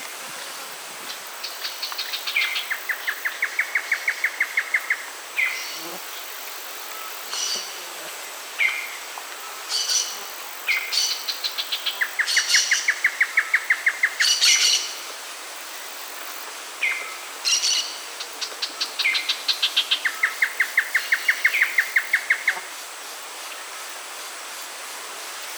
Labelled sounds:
Chattering Gnatwren (Ramphocaenus sticturus)
- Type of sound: song